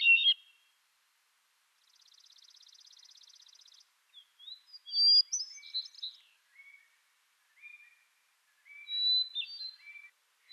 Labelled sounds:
Hermit Thrush (Catharus guttatus)
- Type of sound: song